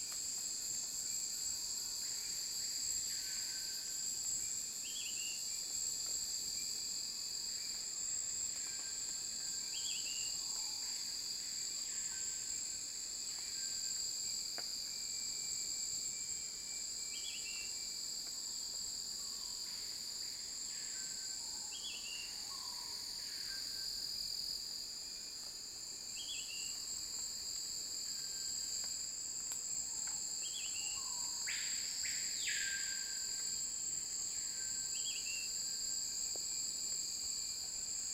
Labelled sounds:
Tiny Tyrant-Manakin (Tyranneutes virescens)
- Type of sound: song